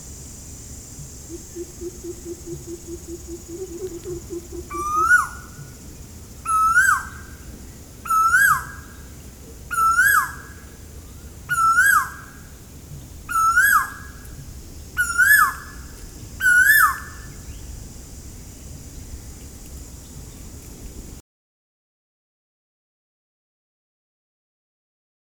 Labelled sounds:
Asian Koel (Eudynamys scolopaceus)
- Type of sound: call